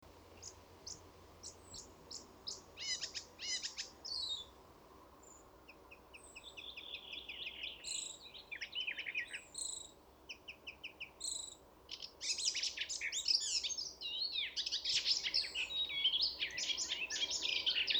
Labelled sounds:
Icterine Warbler (Hippolais icterina)
- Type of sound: song
- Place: Elverum, Hedmark, Norway
- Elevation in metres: 200
- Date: 2013-06-05 18:00